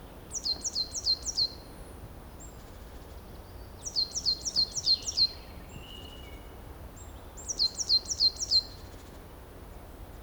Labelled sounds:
Coal Tit (Periparus ater)
- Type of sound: song